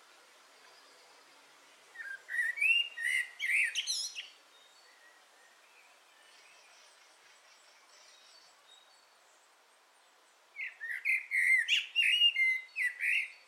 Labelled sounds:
Common Blackbird (Turdus merula)
- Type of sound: song